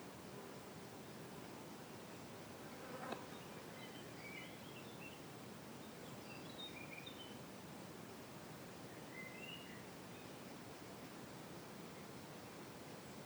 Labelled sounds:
Eurasian Blackcap (Sylvia atricapilla)